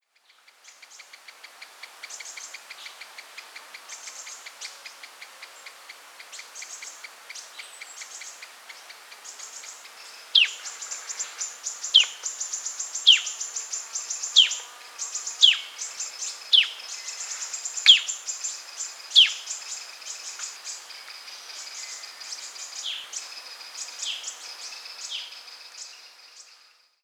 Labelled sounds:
Hill Prinia (Prinia superciliaris)
- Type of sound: call, song
- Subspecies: erythropleura
- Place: Doi Lang West Slope, Doi Pha Hom Pok National Park, Fang, Chiang Mai, Thailand
- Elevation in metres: 1700
- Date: 2020-12-19 11:22